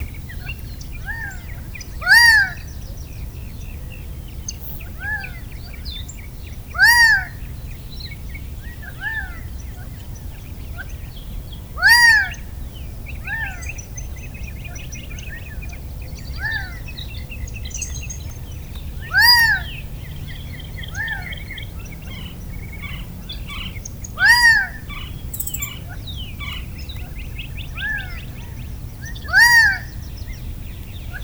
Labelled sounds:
Gambel's Quail (Callipepla gambelii)
- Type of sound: song
- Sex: male
- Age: adult
- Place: Finisterra, Pima County, Arizona, United States
- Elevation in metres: 950
- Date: 2023-04-10 07:30
- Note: Trimmed and normalized. Multiple males calling from territorial perches in the immediate vicinity